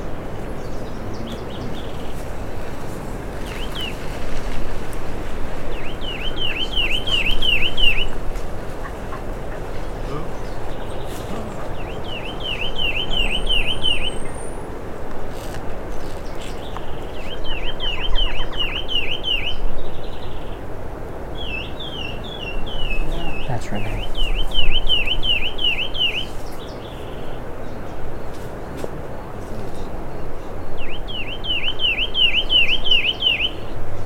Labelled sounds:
Lemon-chested Greenlet (Hylophilus thoracicus)
- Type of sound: song